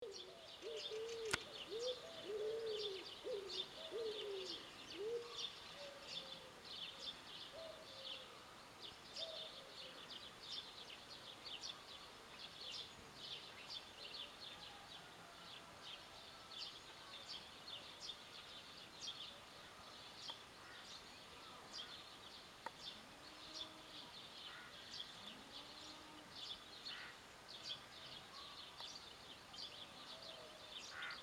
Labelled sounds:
Common Wood Pigeon (Columba palumbus)
- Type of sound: song
- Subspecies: palumbus
- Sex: male
- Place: Toky, Pidvolochys'kyi district, Ternopil's'ka oblast, Ukraine
- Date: 2020-05-16 06:45